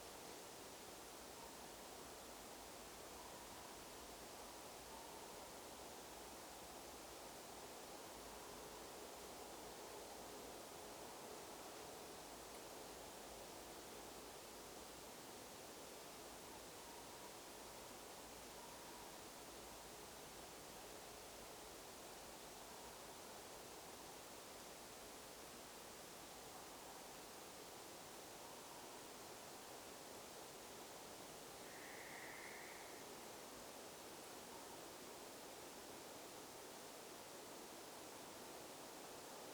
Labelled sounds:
Western Barn Owl (Tyto alba)
- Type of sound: nocturnal flight call